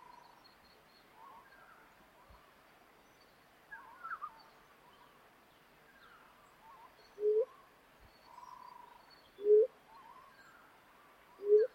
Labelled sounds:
Wetar Ground Dove (Pampusana hoedtii)
- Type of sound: song